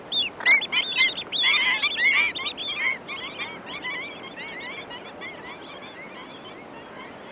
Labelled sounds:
Black-winged Stilt (Himantopus himantopus)
- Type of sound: alarm call, flight call
- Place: Dahariz birds watching (near Salalah), Dhofar Governorate, Oman
- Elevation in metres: 0
- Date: 2023-10-29 15:00
- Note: Calls of a flock while takeoff. HPF 500Hz, -6dB. +6dB